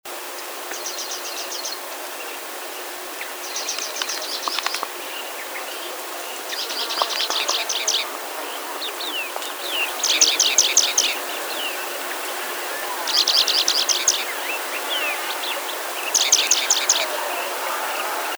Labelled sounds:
Paddyfield Pipit (Anthus rufulus)
- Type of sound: flight call
- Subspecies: rufulus
- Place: Chhrieave, nr Siem Reap, Cambodia
- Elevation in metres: 10
- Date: 2013-03-13 08:00
- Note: Singing during high flight above the paddyfields. [The second half of this track is very good quality, not the first half]